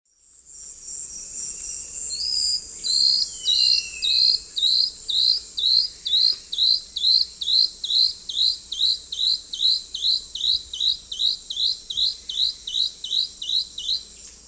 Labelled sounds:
Plain-throated Antwren (Isleria hauxwelli)
- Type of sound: song
- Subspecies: hauxwelli
- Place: Orellana: 'Yuturi Lodge', s-bank Río Napo, Ecuador
- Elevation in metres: 220